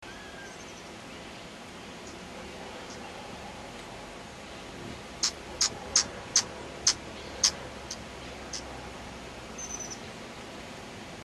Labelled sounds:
White-throated Hummingbird (Leucochloris albicollis)
- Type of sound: alarm call
- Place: Minas, Uruguay
- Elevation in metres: 00
- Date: 2008-03-30 15:20